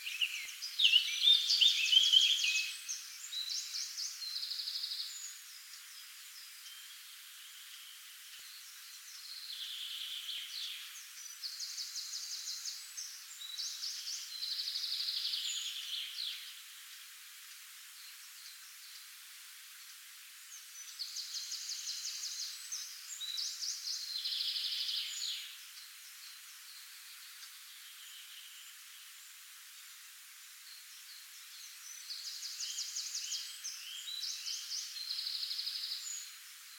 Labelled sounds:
Eurasian Wren (Troglodytes troglodytes)
- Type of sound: song